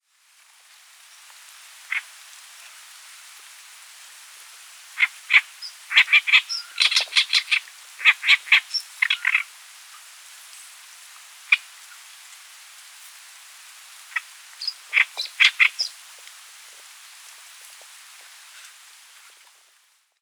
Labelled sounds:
Oriental Reed Warbler (Acrocephalus orientalis)
- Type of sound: song
- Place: Boeng Prek Lapouv, Near Takeo, Cambodia
- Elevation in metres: 0
- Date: 2022-10-02 13:30